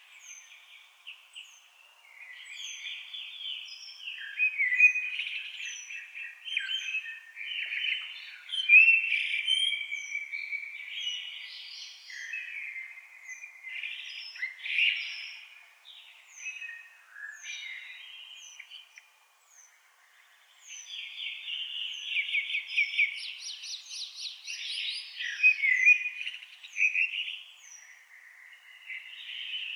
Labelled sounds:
Chinese Blackbird (Turdus mandarinus)